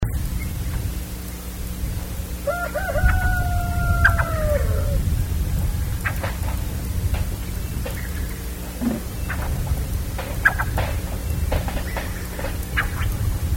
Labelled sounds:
Bicolored Wren (Campylorhynchus griseus)
- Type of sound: song
- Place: Soata (Reserva de Aves para Amazilia castaneiventris y Macroagelaius), Colombia
- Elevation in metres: 1900
- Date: 2005-12-21 03:15